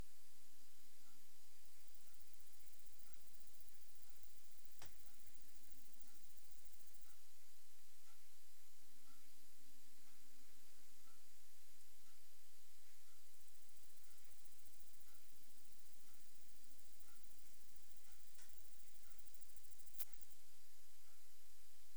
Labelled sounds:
Odontura glabricauda
- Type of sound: calling song
- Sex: male
- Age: adult
- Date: 2007-05-19 23:34
- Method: studio recording
- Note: original filename: ODSP0706.wav, wenige Echos; in Gaze-Käseglocke; Mikro-Entfernung 30-50 cm